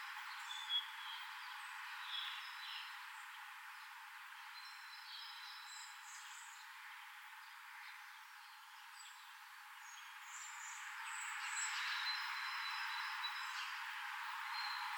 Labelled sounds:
Great Tit (Parus major)
- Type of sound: call